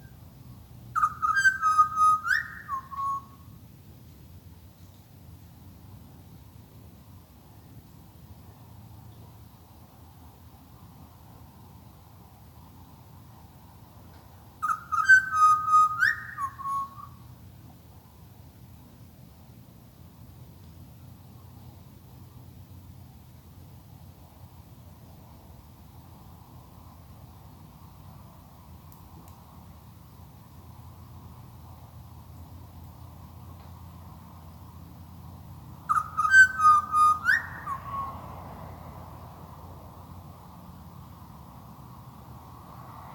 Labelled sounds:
Pied Butcherbird (Cracticus nigrogularis)
- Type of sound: dawn song